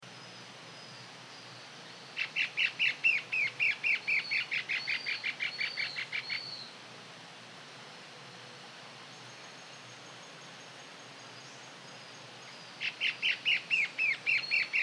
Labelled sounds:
Silvery-flanked Antwren (Myrmotherula luctuosa)
- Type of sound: call, song
- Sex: female, male
- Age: adult
- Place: Reserva Ecológica dos Petroleiros, Tinguá, Nova Iguaçu, RJ, Brazil
- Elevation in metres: 180
- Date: 2017-04-01 10:00
- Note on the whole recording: A small flock, with about 5 individuals foraging in the understory